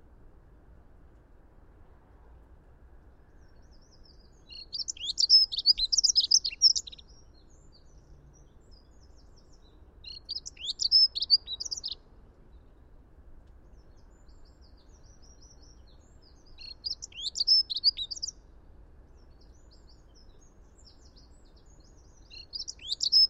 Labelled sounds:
Dunnock (Prunella modularis)
- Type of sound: song